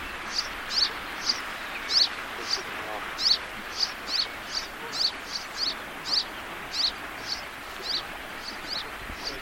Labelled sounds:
Rock Sparrow (Petronia petronia)
- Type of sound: call
- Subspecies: brevirostris
- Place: Koko Nur, QingHai Lake, Qinghai province, China
- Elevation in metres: 3200
- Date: 2014-07-02 09:00